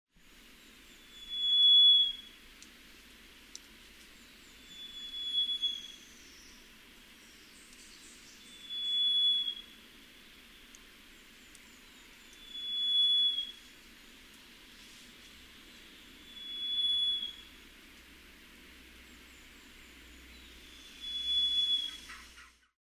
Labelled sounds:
Crossley's Vanga (Mystacornis crossleyi)
- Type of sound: song
- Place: Ranomafana National Park, Fianarantsoa, Madagascar
- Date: 2012-10-22 07:00